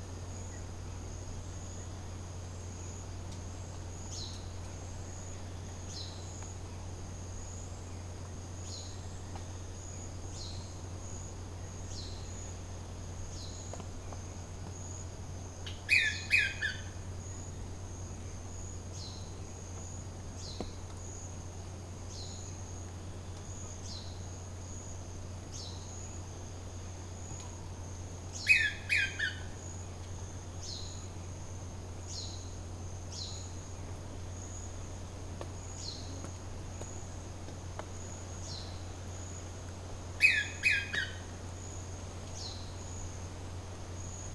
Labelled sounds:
Brownish Twistwing (Cnipodectes subbrunneus)